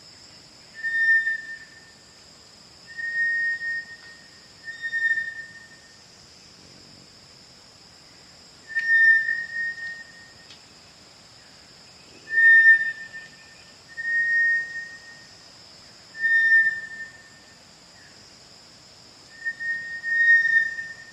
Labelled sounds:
Cinereous Tinamou (Crypturellus cinereus)